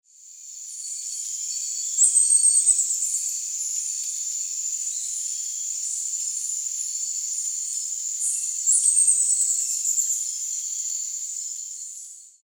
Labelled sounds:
Purple-chested Hummingbird (Polyerata rosenbergi)
- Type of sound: call, calls
- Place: Esmeraldas: Playa de Oro, village and vicinity, Río Santiago, Ecuador
- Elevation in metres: 70
- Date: 1997-11-21